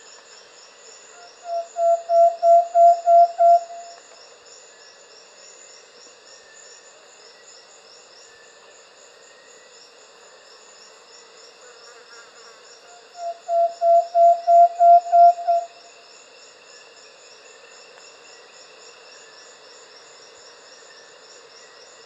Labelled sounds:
Thrush-like Antpitta (Myrmothera campanisona)
- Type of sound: song